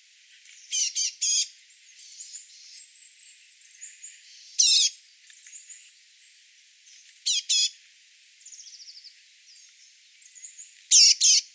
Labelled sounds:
Coal Tit (Periparus ater)